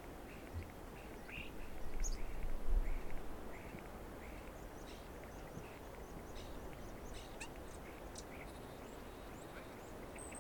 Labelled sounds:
Common Starling (Sturnus vulgaris)